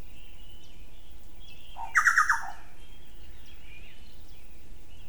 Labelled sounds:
Chucao Tapaculo (Scelorchilus rubecula)
- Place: Estancilla, Valdivia, Chile
- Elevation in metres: 10
- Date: 2024-02-02 06:30